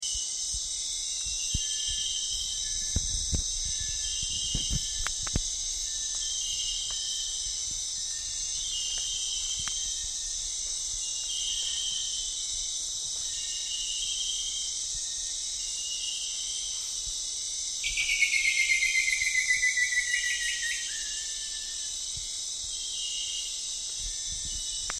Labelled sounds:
Bartlett's Tinamou (Crypturellus bartletti)
- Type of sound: song
- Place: San Lorenzo, Loreto, Peru
- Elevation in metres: 160
- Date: 2013-06-19
- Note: Black-banded Woodcreeper in background ID thanks to Fabrice Schmitt